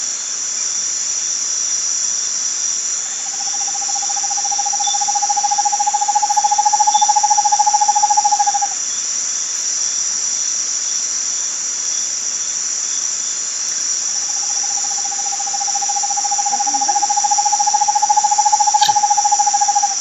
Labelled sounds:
Black-capped Screech Owl (Megascops atricapilla)
- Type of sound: song
- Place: Antonina, Parana Pousada Vila Flor Sede Orninthos, Brazil
- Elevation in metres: 120
- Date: 2019-04-13 18:53